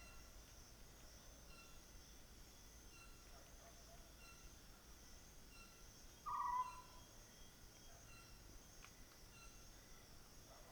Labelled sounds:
African Scops Owl (Otus senegalensis)
- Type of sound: song